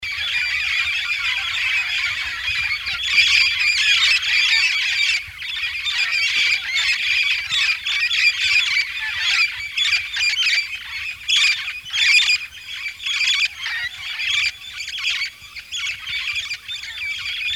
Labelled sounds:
Red-lored Amazon (Amazona autumnalis)
- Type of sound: call
- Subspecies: lilacina
- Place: Santa Elena: Las Balsas, Ecuador
- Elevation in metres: 71
- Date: 2018-04-27 05:59
- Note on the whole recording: Until 06:24. flock of 150 birds perched and taking off from roost in thorny patch of algarroba (Prosopis pallidus) in dry forest